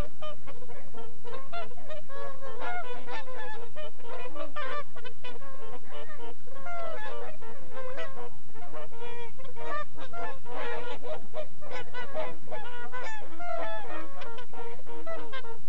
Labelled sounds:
Whooper Swan (Cygnus cygnus)
- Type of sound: nocturnal flight call